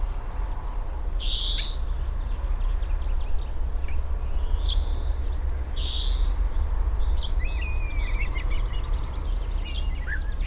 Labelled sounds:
European Greenfinch (Chloris chloris)